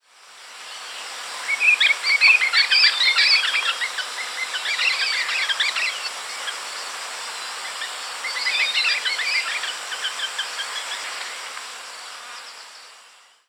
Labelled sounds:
Sooty-headed Bulbul (Pycnonotus aurigaster)
- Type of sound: alarm call, call
- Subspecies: klossi
- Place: Huay Laeng Royal Project, Wiang Kaen District, Chiang Rai, Thailand
- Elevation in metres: 950
- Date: 2023-05-21 09:10
- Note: Possibly in response to a Crested Serpent-Eagle that was calling overhead